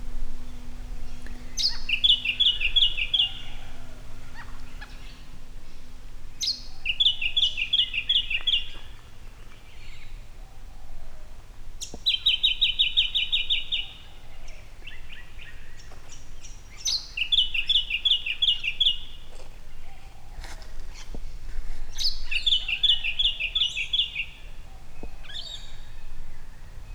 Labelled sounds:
Jacky Winter (Microeca fascinans)
- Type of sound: song
- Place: Murphy'Creek, Australia
- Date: 2022-10-09